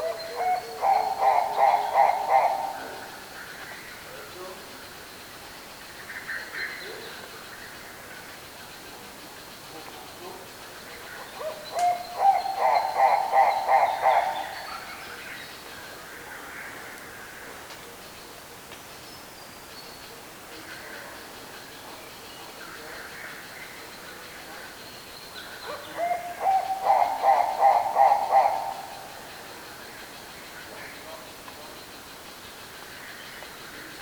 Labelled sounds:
Livingstone's Turaco (Tauraco livingstonii)
- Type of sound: song